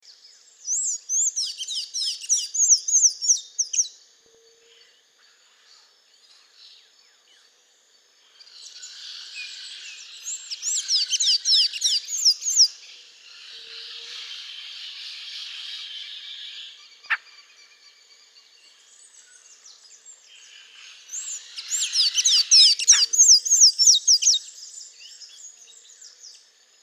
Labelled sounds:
Sayaca Tanager (Thraupis sayaca)
- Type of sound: song
- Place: Barba Azul Nature Reserve, Beni, Bolivia
- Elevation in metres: 150
- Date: 2021-11-16 16:07